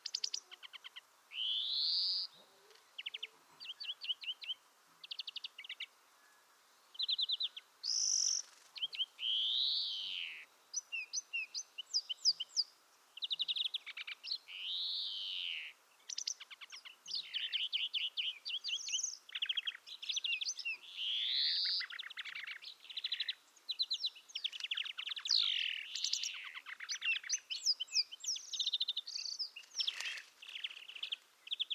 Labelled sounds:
European Greenfinch (Chloris chloris)